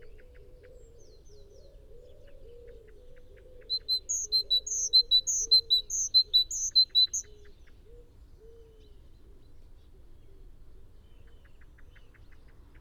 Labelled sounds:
Great Tit (Parus major)
- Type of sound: call